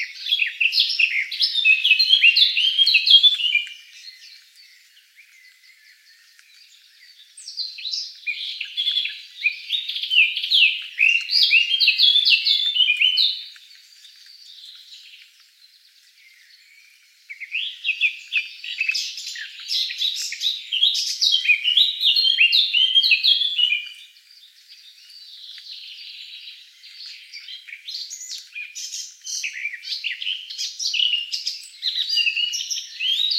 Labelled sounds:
Eurasian Blackcap (Sylvia atricapilla)
- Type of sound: song